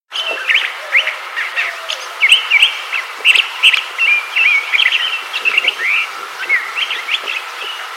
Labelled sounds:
Curve-billed Thrasher (Toxostoma curvirostre)
- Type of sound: song
- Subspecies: celsum
- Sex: male
- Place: Sunny Flat Campground, Cave Creek Canyon, Chiricahua Mountains, Cochise County, Arizona, United States
- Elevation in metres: 1600
- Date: 2015-04-25 08:30
- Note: Amplification, low and high pass filters used in Audacity. It seemed odd to find this species so far up canyon in the pine-oak zone (~5,000 ft. elevation), as they usually are only found in the lower elevation desert scrub below the mouth of the canyon